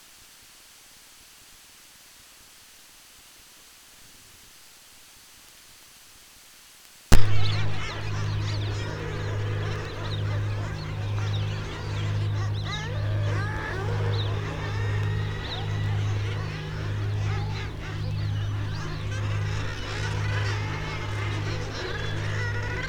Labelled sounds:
Common Murre (Uria aalge)